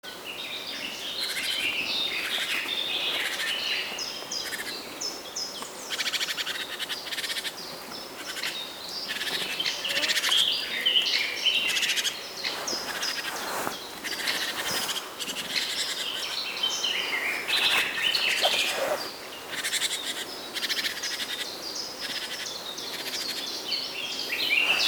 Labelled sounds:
Great Tit (Parus major)
- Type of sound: call
- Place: Malyi Ermuchash, Kilemarskiy Rayon, Mari El Republic, Russian Federation
- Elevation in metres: 90
- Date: 2023-06-26 05:00